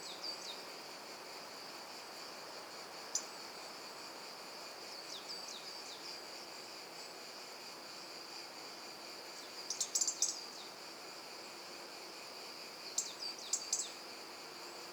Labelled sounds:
European Robin (Erithacus rubecula)
- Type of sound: call